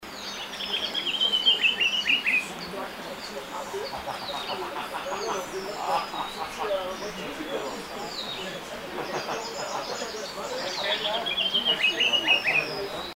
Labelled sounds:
Malagasy Paradise Flycatcher (Terpsiphone mutata)
- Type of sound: song
- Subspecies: mutata
- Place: Ranomafana National Park, Fianarantsoa, Madagascar
- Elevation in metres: 1100
- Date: 2013-11-07 10:30